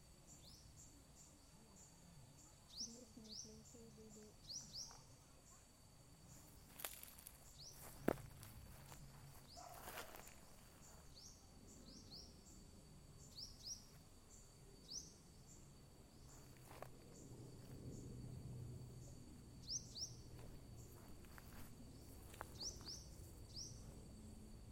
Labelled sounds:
Purple-throated Sunbird (Leptocoma sperata)
- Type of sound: call